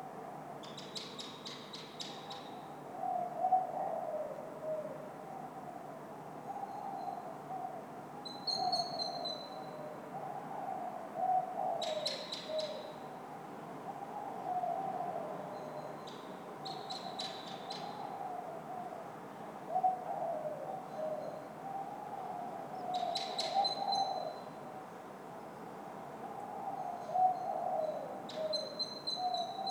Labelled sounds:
Chinese Blackbird (Turdus mandarinus)